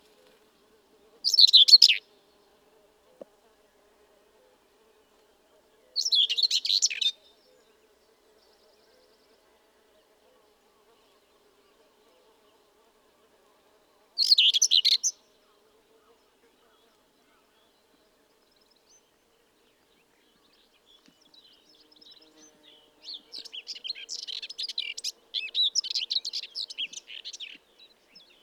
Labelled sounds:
Common Whitethroat (Curruca communis)
- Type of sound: song
- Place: Frossay, Loire-Atlantique, Pays de la Loire, France
- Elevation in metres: 0
- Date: 2017-06-04 09:03